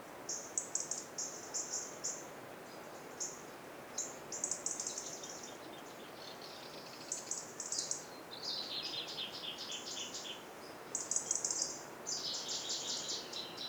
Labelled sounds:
European Robin (Erithacus rubecula)
- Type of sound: song